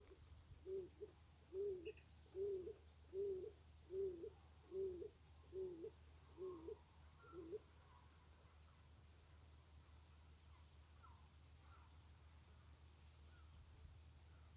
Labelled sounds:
Stock Dove (Columba oenas)
- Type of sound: song
- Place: Stockholm, Stockholm Municipality, Stockholms län, Sweden
- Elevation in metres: 10
- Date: 2022-07-24 08:00